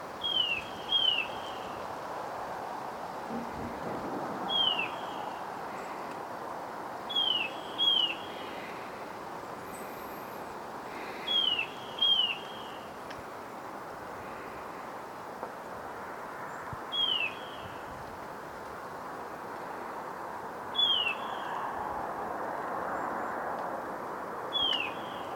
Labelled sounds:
Eurasian Nuthatch (Sitta europaea)
- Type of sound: song
- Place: Pürgg-Trautenfels, Liezen District, Styria, Austria
- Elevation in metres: 1200
- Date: 2018-09-15 07:00
- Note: I often see Sitta europaea at that place and the song sounds almost similar to Sitta europaea. I'm not sure if it's a different species or is it Sitta europaea